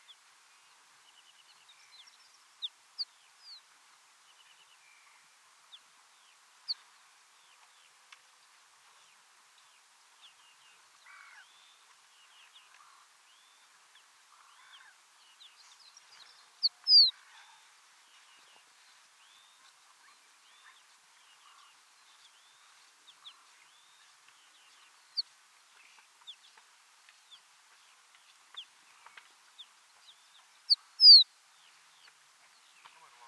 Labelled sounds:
Horned Lark (Eremophila alpestris)